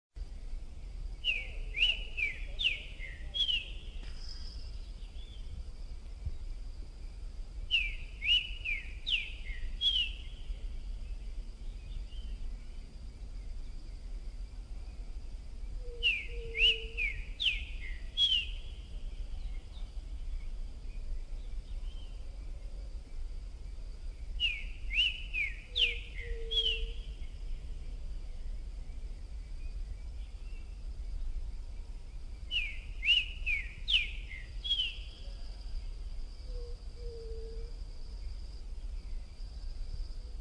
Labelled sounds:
Green-winged Saltator (Saltator similis)
- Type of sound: song
- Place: Parque Provincial Araucaria, San Pedro, Misiones, Argentina
- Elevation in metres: 550
- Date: 2004-11-23 19:00